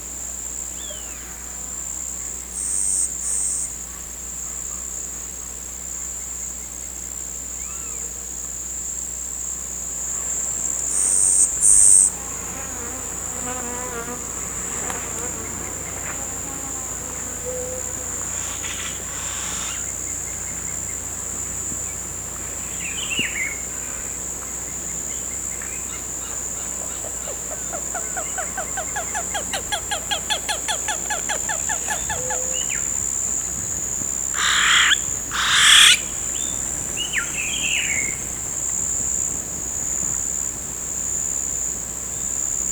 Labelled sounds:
Oriole Blackbird (Gymnomystax mexicanus)
- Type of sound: call
- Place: Finca La Bretaña, Vereda Guaracuara, San Luis de Palenque, Casanare, Colombia
- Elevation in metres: 190
- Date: 2012-07-06 16:10